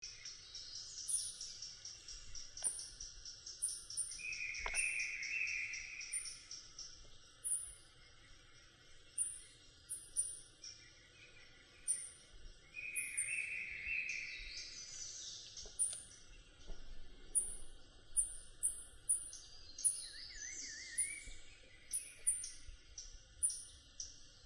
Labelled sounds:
Uniform Finch (Haplospiza unicolor)
- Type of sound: call
- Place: Monte Alegre, Telêmaco Borba, Paraná, Brazil
- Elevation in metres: 850
- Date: 2013-07-12 07:00
- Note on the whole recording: FCF0896 - Fonoteca Casa da Floresta